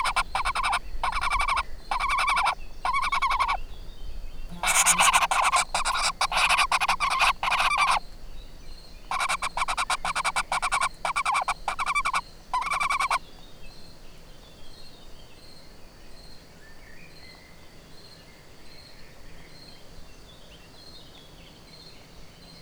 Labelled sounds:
Middle Spotted Woodpecker (Dendrocoptes medius)
- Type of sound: call